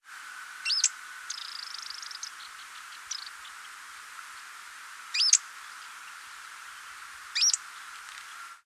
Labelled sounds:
Tufted Tit-Tyrant (Anairetes parulus)
- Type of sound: song
- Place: Apaya-Andamarca road, Junín, Peru
- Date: 2008-08-06 06:30
- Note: ID certainty 100%. (Archiv. tape 537 side A track 192 seq. A)